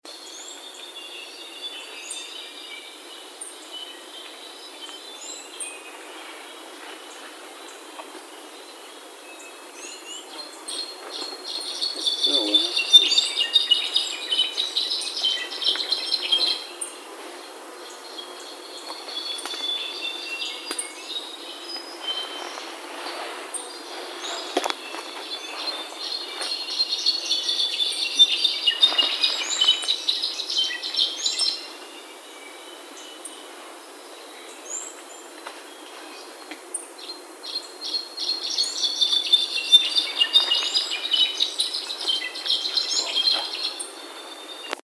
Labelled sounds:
Aztec Thrush (Ridgwayia pinicola)
- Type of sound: call
- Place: High on NE slope Volcan de Fuego (road's end), Jalisco, Mexico
- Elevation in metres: 2500
- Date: 2002-02-16 11:50
- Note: Natural calls (clear 'swee?' and wheezier 'zhee-zhee?' notes) from flock perched 15-20m up in Shefflera tree foraging on white berries (other species also in tree)